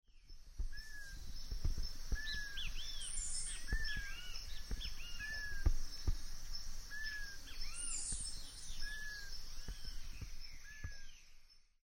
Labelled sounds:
Uniform Finch (Haplospiza unicolor)
- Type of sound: song
- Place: APA Capivari Monos, São Paulo, SP, Brazil
- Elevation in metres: 700
- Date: 2010-01-08 18:30